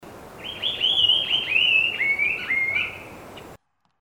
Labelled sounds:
Rufous-browed Peppershrike (Cyclarhis gujanensis)
- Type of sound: song
- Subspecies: virenticeps
- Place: Bosque Cachil, Peru
- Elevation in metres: 2500
- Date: 2010-07-23 07:24